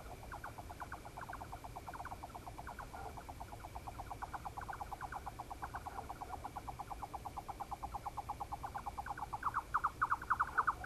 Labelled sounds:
Red-necked Nightjar (Caprimulgus ruficollis)